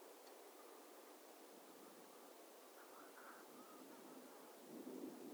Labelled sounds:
Manx Shearwater (Puffinus puffinus)
- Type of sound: nocturnal flight call, song
- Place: Ouessant, Penn ar Ruguel, France
- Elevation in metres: 20
- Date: 2023-05-19 00:30